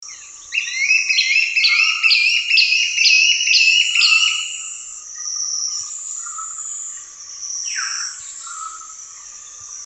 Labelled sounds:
Dusky Broadbill (Corydon sumatranus)
- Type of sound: song
- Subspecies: laoensis
- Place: Cát Tiên National Park, Vietnam
- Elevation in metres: 140
- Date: 2010-03-03